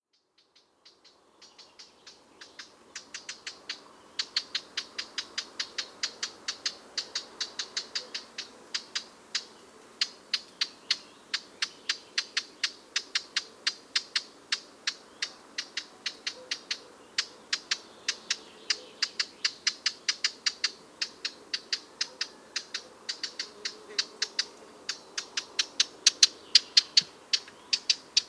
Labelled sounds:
Eurasian Blackcap (Sylvia atricapilla)
- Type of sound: alarm call
- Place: Grezzana, Verona, Veneto, Italy
- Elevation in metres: 480
- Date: 2012-05-27 05:30